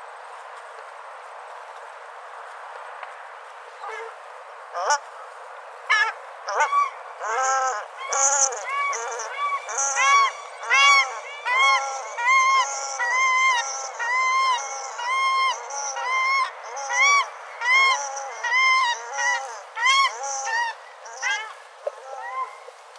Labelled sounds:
Paradise Shelduck (Tadorna variegata)
- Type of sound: call